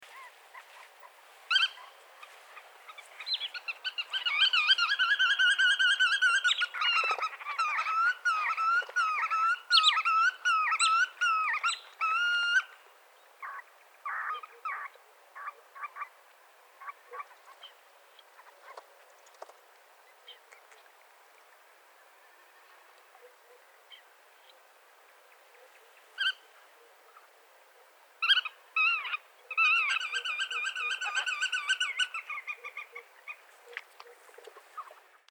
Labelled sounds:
Black-tailed Godwit (Limosa limosa)
- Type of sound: call
- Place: Gmina Szreńsk (near Kobuszyn), mławski, mazowieckie, Poland
- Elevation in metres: 110
- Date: 2015-05-04 22:00